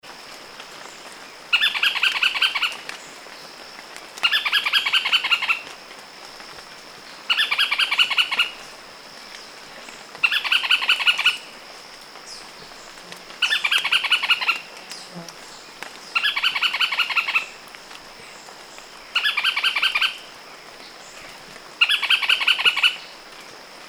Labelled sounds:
White-eyed Foliage-gleaner (Automolus leucophthalmus)
- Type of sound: canto
- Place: Cachoeira da Araponga, Apiai-SP, São Paulo, Brazil
- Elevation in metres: 590
- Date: 2017-03-20 06:30
- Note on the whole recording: habitat:Mata Atlântica; recorder:Sony PCM-M10; microphone:Sennheiser ME-066; volume setting:5.; weather:Nublado